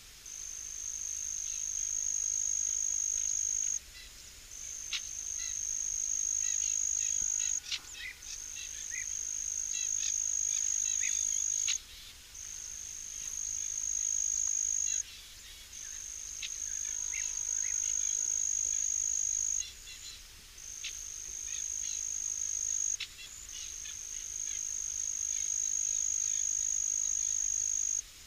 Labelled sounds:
Eurasian Reed Warbler (Acrocephalus scirpaceus)
- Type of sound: call